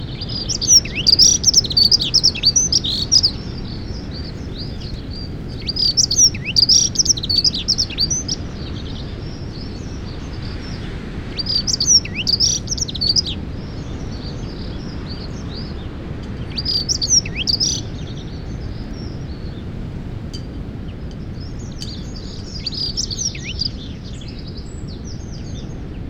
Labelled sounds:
Dunnock (Prunella modularis)
- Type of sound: song
- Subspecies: modularis
- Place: Ryedale District (near Helperthorpe), North Yorkshire, England, United Kingdom
- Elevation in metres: 80
- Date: 2019-03-15 06:32
- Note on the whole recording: Dunnock song ... not filtered ... pre-amplified mics in SASS ... background noise